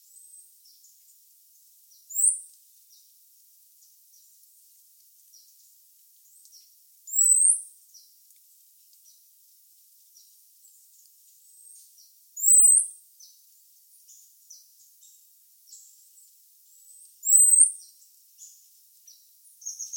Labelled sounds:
Golden-breasted Fruiteater (Pipreola aureopectus)
- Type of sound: call